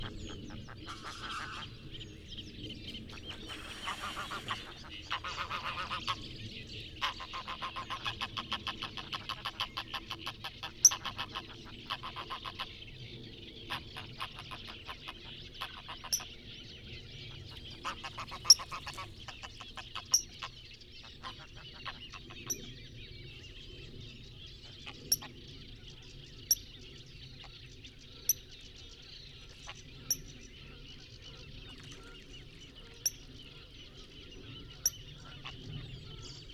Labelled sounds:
Greylag Goose (Anser anser)
- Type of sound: call, flight call
- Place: Mendip District, (near Westhay), Somerset, England, United Kingdom
- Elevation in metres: 0
- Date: 2019-04-29 05:42
- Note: Greylag goose call ... not filtered ... parabolic ... background noise